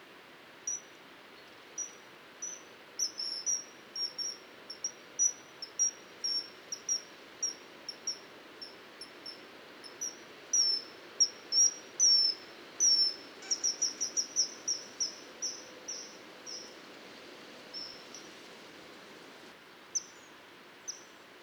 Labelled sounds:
Common Kingfisher (Alcedo atthis)